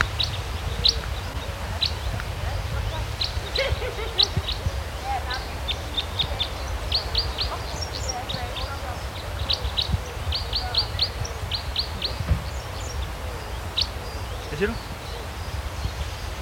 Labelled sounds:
Red Crossbill (Loxia curvirostra)